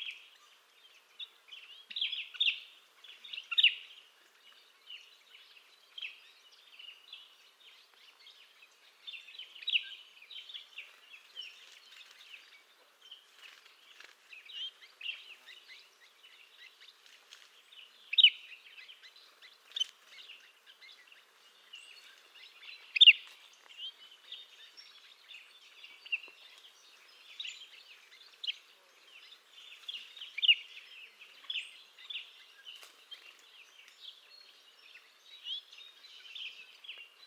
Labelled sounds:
Grey Silky-flycatcher (Ptiliogonys cinereus)
- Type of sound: call